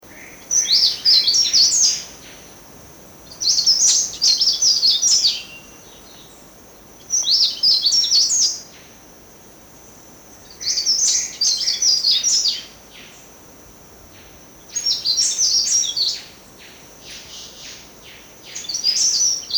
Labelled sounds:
Makira Leaf Warbler (Phylloscopus makirensis)
- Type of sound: song
- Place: Hauta, Makira, Solomon Islands
- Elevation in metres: 500
- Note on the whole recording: co-ordinates approximate